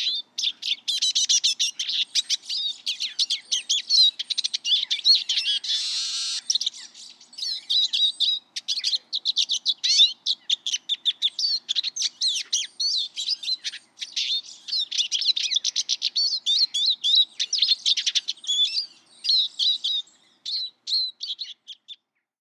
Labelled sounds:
Eurasian Siskin (Spinus spinus)
- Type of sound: song